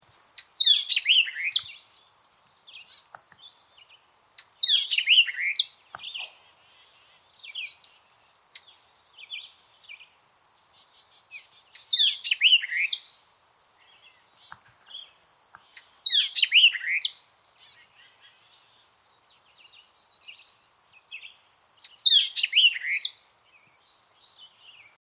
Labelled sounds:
White-eyed Vireo (Vireo griseus)
- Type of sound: song
- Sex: male
- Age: adult
- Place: Pleasant Creek Wildlife Management Area, Taylor County, West Virginia, United States
- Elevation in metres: 400
- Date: 2023-08-30 08:30
- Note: About 10m away in scrubby secondary forest. Noise reduction applied